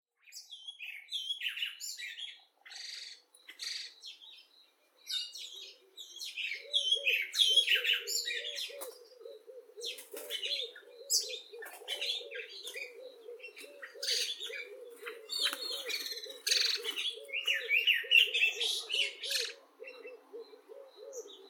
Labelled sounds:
Karoo Thrush (Turdus smithi)
- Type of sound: song, dog
- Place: City of Matlosana (near Klerksdorp), Southern DC, North West, South Africa
- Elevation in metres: 1300
- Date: 2022-01-10 05:30